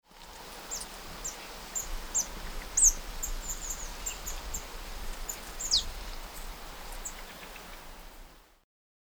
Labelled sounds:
Marsh Tit (Poecile palustris)
- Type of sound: call, flight call
- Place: Gmina Dzierzgowo, Mława County, Masovian Voivodeship, Poland
- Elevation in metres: 140
- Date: 2018-11-03 08:00